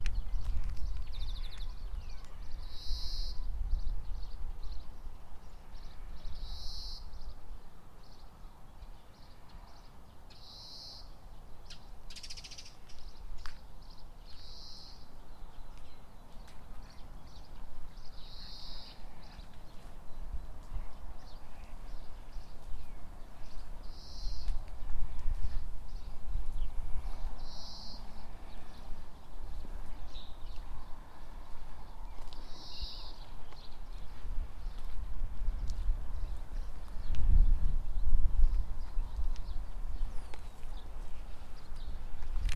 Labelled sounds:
European Greenfinch (Chloris chloris)
- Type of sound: song
- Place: Tarragonès (near Cambrils), Tarragona, Catalunya, Spain
- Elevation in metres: 30
- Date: 2020-05-17 09:00